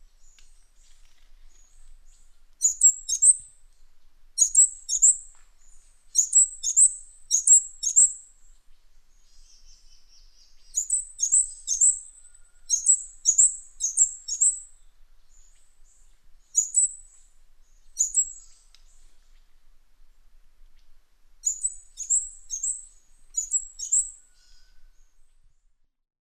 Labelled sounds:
White-bellied Emerald (Chlorestes candida)
- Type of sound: song